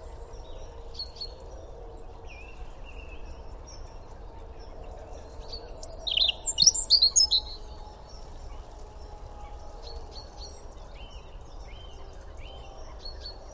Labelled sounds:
European Robin (Erithacus rubecula)
- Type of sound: song